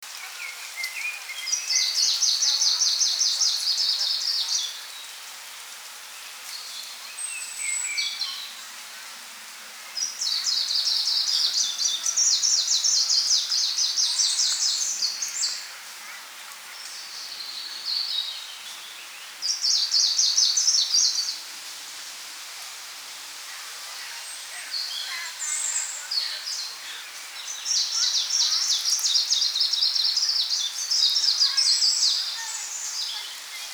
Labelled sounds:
Greenish Warbler (Phylloscopus trochiloides)
- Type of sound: song
- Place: Jastarnia, pucki, pomorskie, Poland
- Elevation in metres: 10
- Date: 2018-06-02 15:08